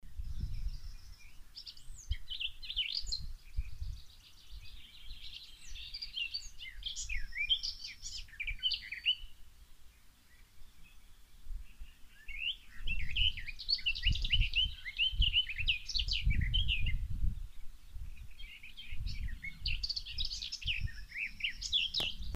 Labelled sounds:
Garden Warbler (Sylvia borin)
- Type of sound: song
- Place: Brandenburg (near Rietz-Neuendorf), Brandenburg, Germany
- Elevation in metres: 40
- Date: 2017-05-16 11:30